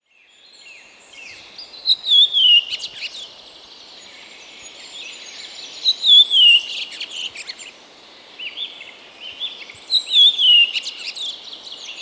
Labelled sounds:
Redwing (Turdus iliacus)
- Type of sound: song
- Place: Mustavuori, Helsinki, Uusimaa, Finland
- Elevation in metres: 10
- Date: 2020-05-03 06:00